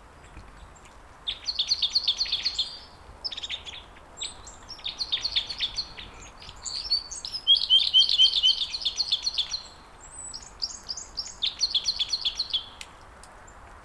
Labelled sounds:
Red Crossbill (Loxia curvirostra)